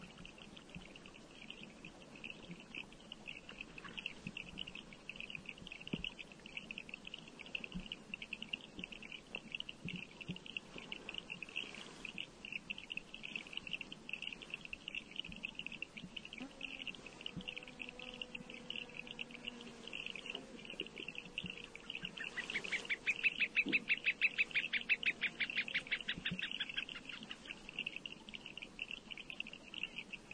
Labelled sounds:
Jameson's Snipe (Gallinago jamesoni)
- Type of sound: calls? display?